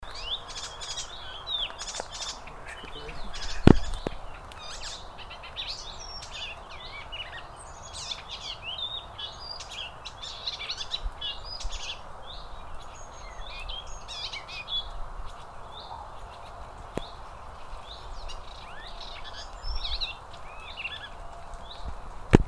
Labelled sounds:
Icterine Warbler (Hippolais icterina)
- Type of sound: song
- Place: Kaltbrunner Riet, Switzerland
- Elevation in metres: 420
- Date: 2017-05-05 07:00